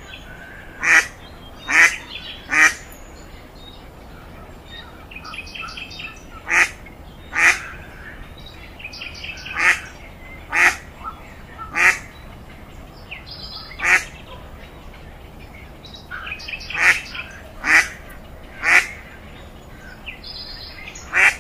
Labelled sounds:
Mallard (Anas platyrhynchos)
- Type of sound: call